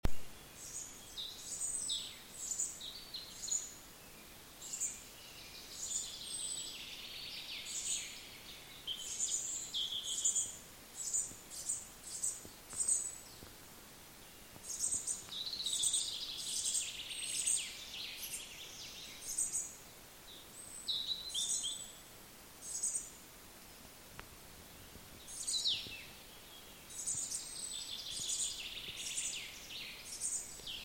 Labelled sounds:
Marsh Tit (Poecile palustris)
- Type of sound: begging call
- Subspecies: palustris
- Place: Bialowieza, Poland
- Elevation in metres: 170
- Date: 2013-06-07 09:00
- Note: Fledglings begging in tree canopy